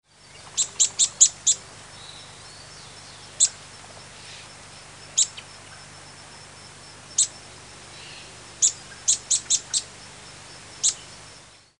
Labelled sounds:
Golden-crowned Warbler (Basileuterus culicivorus)
- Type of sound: song
- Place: Estancia Taranco, Melilla, Montevideo, Uruguay
- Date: 2004-01-16